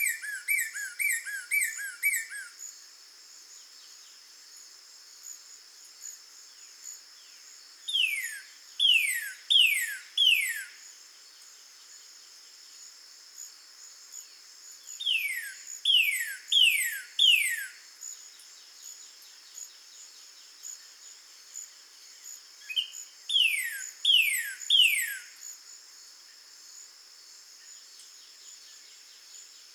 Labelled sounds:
Northern Cardinal (Cardinalis cardinalis)